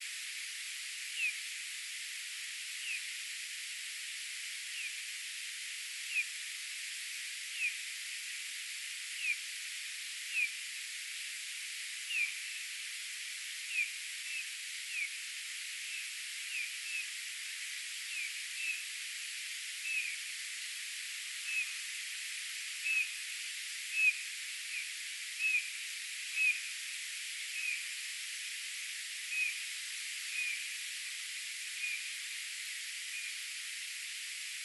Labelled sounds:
Eurasian Bullfinch (Pyrrhula pyrrhula)
- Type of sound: call
- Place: Siebentischwald, Augsburg, Bavarian Swabia, Bavaria, Germany
- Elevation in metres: 500
- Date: 2015-02-18 08:30